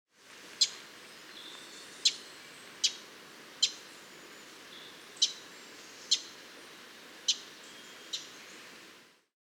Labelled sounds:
Wilson's Warbler (Cardellina pusilla)